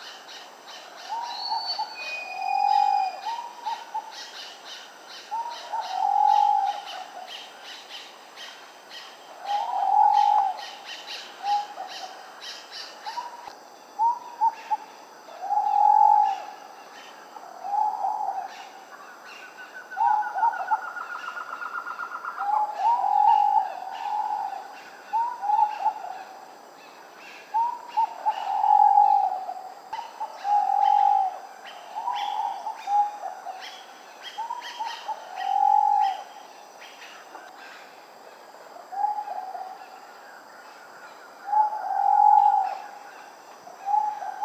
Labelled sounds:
Dusky Pigeon (Patagioenas goodsoni)
- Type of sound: song